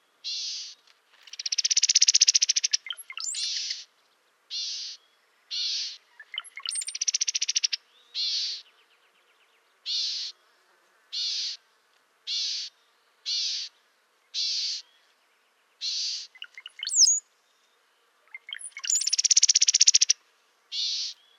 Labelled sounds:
Brown-headed Cowbird (Molothrus ater)